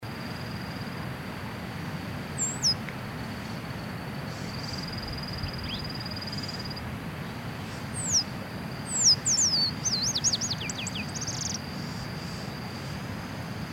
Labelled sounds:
Shiny Cowbird (Molothrus bonariensis)
- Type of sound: call, song
- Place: El Oro: Reserva Buenaventura 9 km WNW Piñas, Ecuador
- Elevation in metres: 1050
- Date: 2013-03-19 12:53